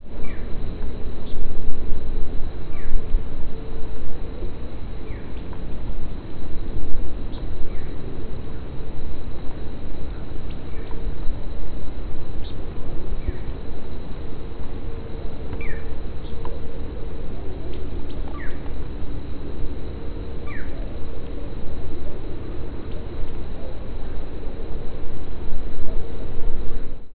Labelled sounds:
Chestnut-headed Tanager (Thlypopsis pyrrhocoma)
- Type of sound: call
- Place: San Ignacio, Argentina
- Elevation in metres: 100
- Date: 2015-05-01 10:00